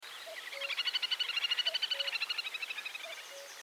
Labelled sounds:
Little Grebe (Tachybaptus ruficollis)
- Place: Dwingelderveld, Drenthe, Netherlands
- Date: 2009-05-07